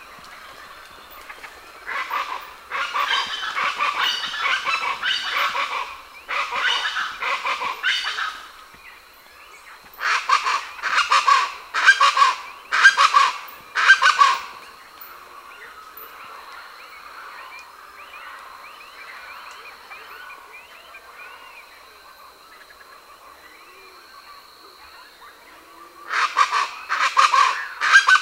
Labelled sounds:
Plain Chachalaca (Ortalis vetula)
- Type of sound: call